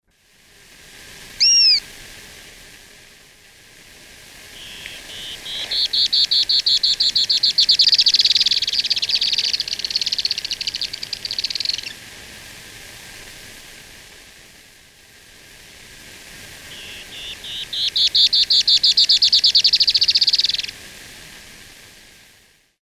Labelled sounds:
Many-striped Canastero (Asthenes flammulata)
- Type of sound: call, song
- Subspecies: flammulata
- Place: Cotopaxi: Laguna de Limpiopungo, Ecuador
- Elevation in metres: 3850